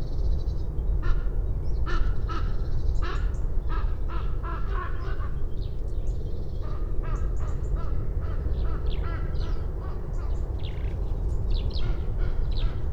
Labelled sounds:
Northern Raven (Corvus corax)
- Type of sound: flight call, Ocean
- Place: Tacumshin Lake (East End), County Wexford, Ireland
- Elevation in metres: 0
- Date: 2023-01-02 12:00